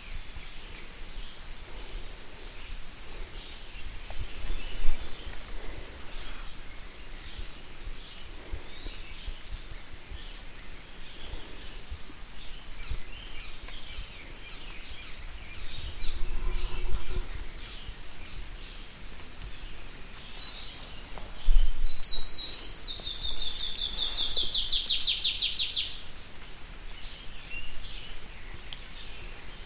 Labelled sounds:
Buff-rumped Warbler (Myiothlypis fulvicauda)
- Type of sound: song